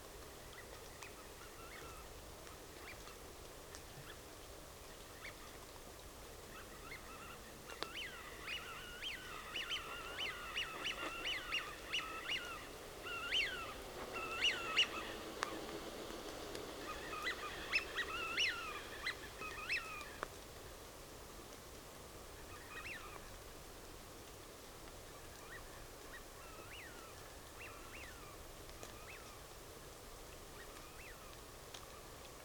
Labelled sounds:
Eurasian Wigeon (Mareca penelope)
- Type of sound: flight call, nocturnal flight call
- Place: Tjele, Viborg Municipality, Central Denmark Region, Denmark
- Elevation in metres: 10
- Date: 2021-12-12 19:30